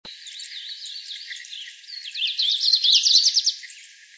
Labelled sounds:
Yellow-eyed Junco (Junco phaeonotus)
- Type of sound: call, song
- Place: Rustler Park, Chiricahua Mtns, Arizona, United States
- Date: 1992-06-20